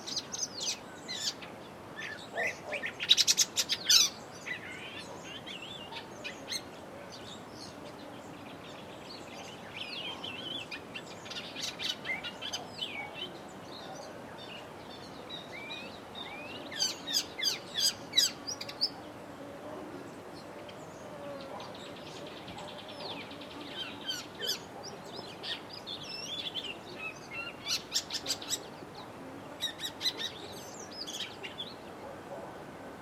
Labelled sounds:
Icterine Warbler (Hippolais icterina)
- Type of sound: song